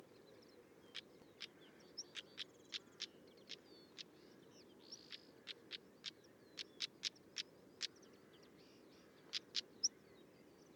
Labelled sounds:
European Stonechat (Saxicola rubicola)
- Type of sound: call
- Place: Cahore Marsh, Ireland
- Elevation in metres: 0
- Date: 2022-05-06 20:30